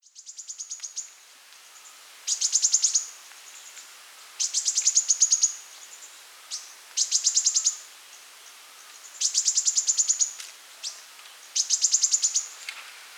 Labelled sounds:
Mrs. Gould's Sunbird (Aethopyga gouldiae)
- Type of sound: call
- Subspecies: dabryii
- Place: Doi Lang West Slope, Doi Pha Hom Pok National Park, Fang, Chiang Mai, Thailand
- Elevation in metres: 1700
- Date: 2020-12-19 07:30